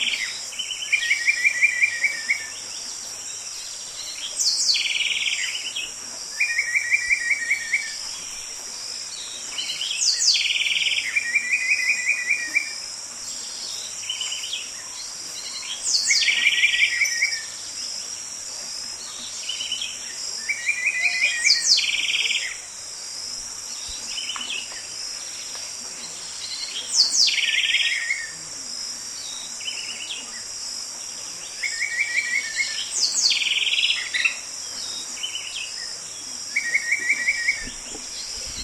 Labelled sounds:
Bright-rumped Attila (Attila spadiceus)
- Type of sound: call